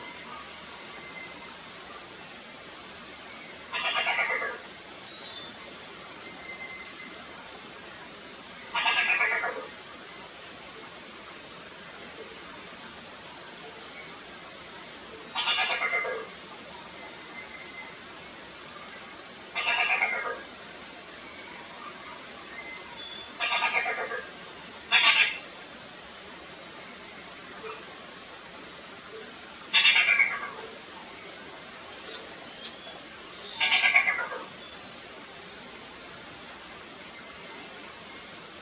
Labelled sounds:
Red-bearded Bee-eater (Nyctyornis amictus)
- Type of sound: call